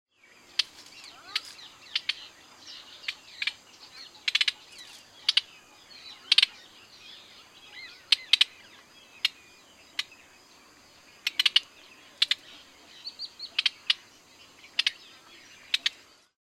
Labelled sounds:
Clamorous Reed Warbler (Acrocephalus stentoreus)
- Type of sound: call
- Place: Keoladeo National Park, Bharatpur, Rajasthan, India
- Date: 2019-04-06 07:30